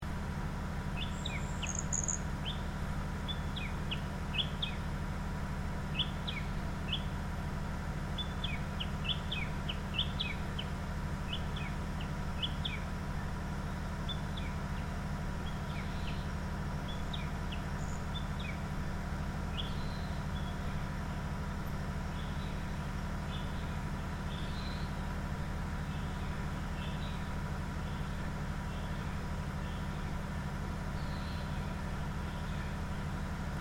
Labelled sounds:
Black-and-white Shrike-flycatcher (Bias musicus)
- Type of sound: song
- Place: Lobeke National Park, Headquarters, Mambele, Cameroon
- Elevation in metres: 550
- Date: 2019-03-16 06:30